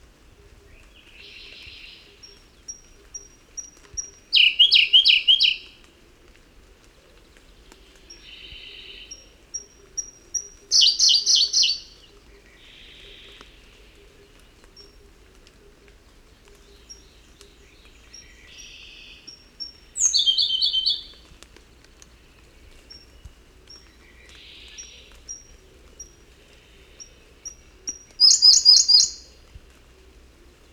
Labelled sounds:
Siberian Blue Robin (Larvivora cyane)
- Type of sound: song